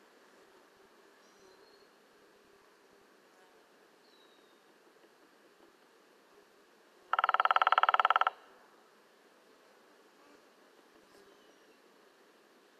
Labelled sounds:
Nuttall's Woodpecker (Dryobates nuttallii)